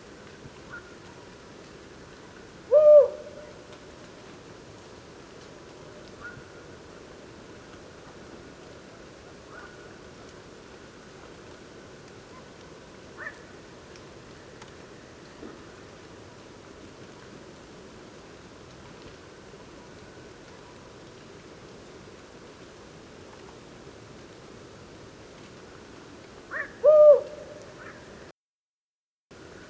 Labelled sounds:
Tawny Owl (Strix aluco)
- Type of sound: call